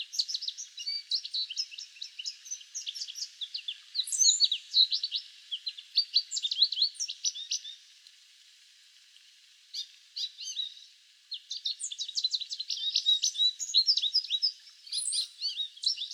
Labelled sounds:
American Goldfinch (Spinus tristis)
- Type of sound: song